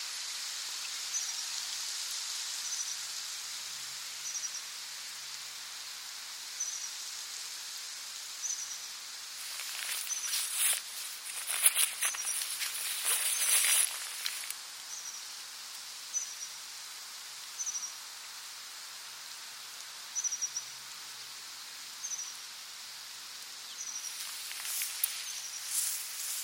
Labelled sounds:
Siberian Accentor (Prunella montanella)
- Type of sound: call
- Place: Nowogard, goleniowski, zachodniopomorskie, Poland
- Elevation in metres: 50
- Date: 2016-11-01 11:00